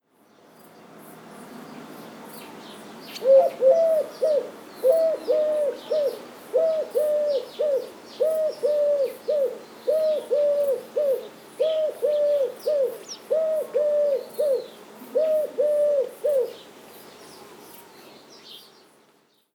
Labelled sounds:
Eurasian Collared Dove (Streptopelia decaocto)
- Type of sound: song
- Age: adult
- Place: Gmina Krzemieniewo (near Bojanice), leszczyński, Wielkopolskie, Poland
- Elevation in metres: 100
- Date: 2021-08-09 07:02
- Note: Countryside. ME 66, Tascam DR-100 MK III